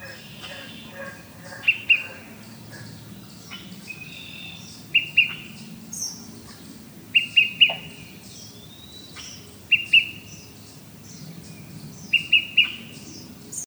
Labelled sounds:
Olive-sided Flycatcher (Contopus cooperi)
- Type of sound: call